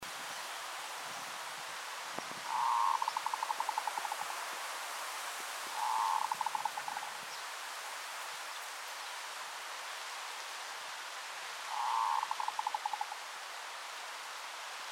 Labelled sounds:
Zebra Dove (Geopelia striata)
- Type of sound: call, song
- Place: Waikoloa Village, Big Island, Hawaii, United States
- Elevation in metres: 20
- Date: 2014-04-13 06:30
- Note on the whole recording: Natural vocalizations from a bird perched about 4m up in parkinglot of resort complex (just after alighting). First growl call, then a mixture of short and long songs, finally settling into short songs